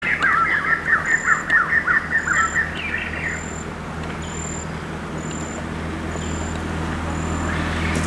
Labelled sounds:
White-crested Laughingthrush (Garrulax leucolophus)
- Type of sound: song
- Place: Pa La-U Waterfall (near Tambon Huai Sat Yai), Amphoe Hua Hin, Chang Wat Prachuap Khiri Khan, Thailand
- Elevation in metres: 340
- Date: 2016-01-27 09:00